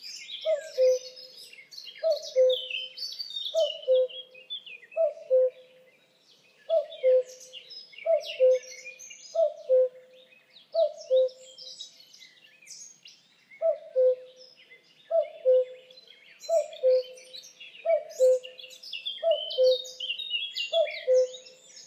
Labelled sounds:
Common Cuckoo (Cuculus canorus)
- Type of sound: song
- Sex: male
- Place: Oder-Spree (near Storkow (Mark)), Brandenburg, Germany
- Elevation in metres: 30
- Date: 2021-06-03 06:11